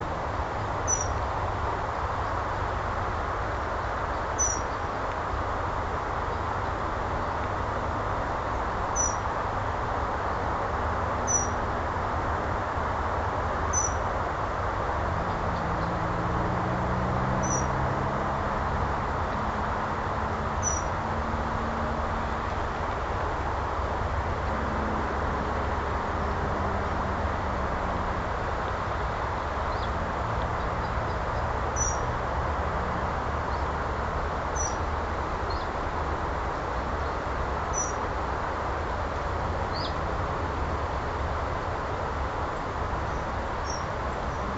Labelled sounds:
Dunnock (Prunella modularis)
- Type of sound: call
- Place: Cheboksary, Russian Federation
- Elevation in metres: 140
- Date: 2012-09-21